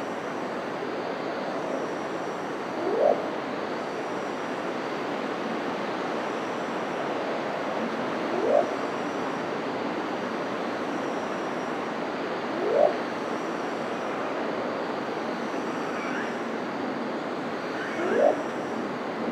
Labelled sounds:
Green Imperial Pigeon (Ducula aenea)
- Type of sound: song